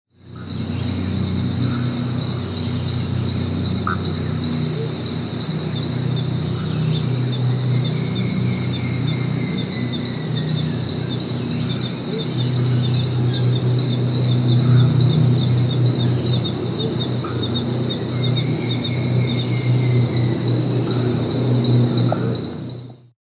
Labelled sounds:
Trinidad Motmot (Momotus bahamensis)
- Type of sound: song
- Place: Asa Wright Nature Centre, Trinidad & Tobago
- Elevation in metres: 280
- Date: 2019-02-19 07:30
- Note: Distant song from an unseen bird in secondary forest along driveway to lodge